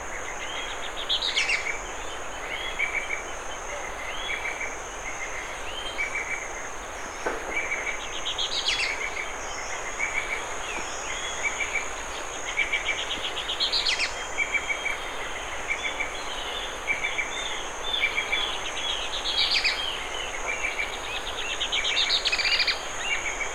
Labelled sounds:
Mouse-colored Tyrannulet (Phaeomyias murina)
- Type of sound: song
- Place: Morrocoy NP, Falcon, Venezuela
- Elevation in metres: 0
- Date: 1997-02-10 09:00
- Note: ID certainty 100%. (Archiv. tape 53 side A track 25 seq. A)